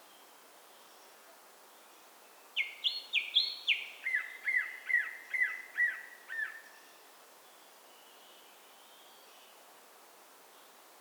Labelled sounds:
Song Thrush (Turdus philomelos)
- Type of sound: song